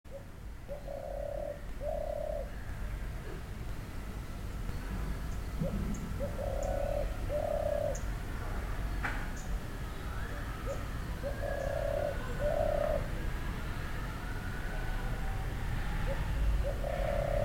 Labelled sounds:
Spotted Dove (Spilopelia chinensis)
- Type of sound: call
- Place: Bongaon, West Bengal, India
- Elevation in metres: 20
- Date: 2012-05-20 06:30
- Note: On a summer morning it was calling